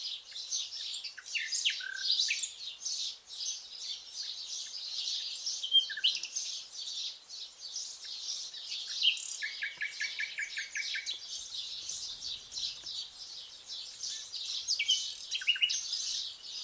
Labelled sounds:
House Sparrow (Passer domesticus)